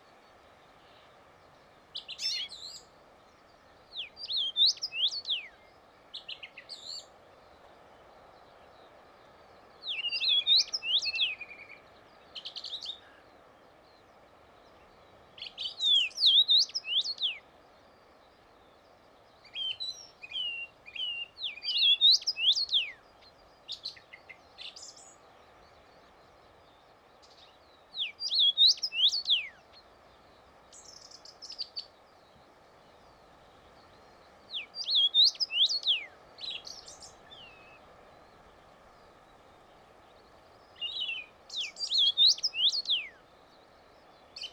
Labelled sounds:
Common Rosefinch (Carpodacus erythrinus)